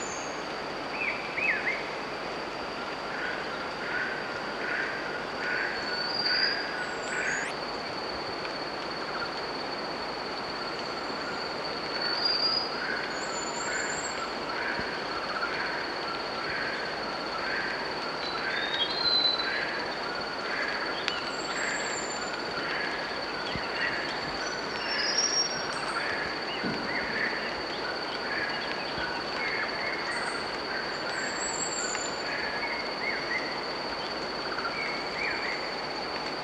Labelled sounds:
Crimson-headed Partridge (Haematortyx sanguiniceps)
- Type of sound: song
- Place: Ranau District (near Kundasang), Bahagian Pantai Barat, Sabah, Malaysia
- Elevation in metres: 1500
- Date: 1982-11-10 10:30